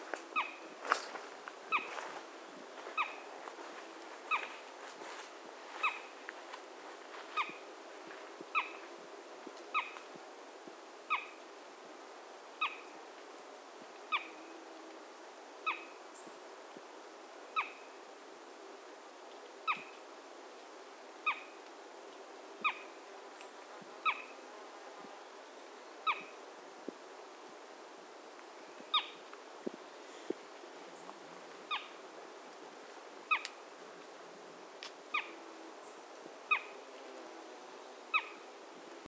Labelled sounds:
Junin Tapaculo (Scytalopus gettyae)
- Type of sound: song